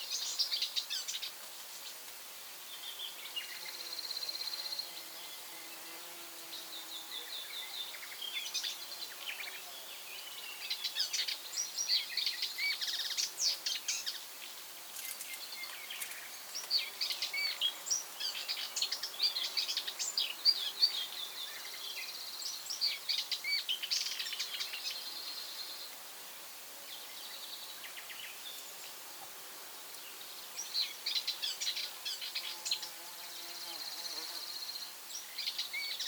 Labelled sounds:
Eastern Subalpine Warbler (Curruca cantillans)
- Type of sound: subsong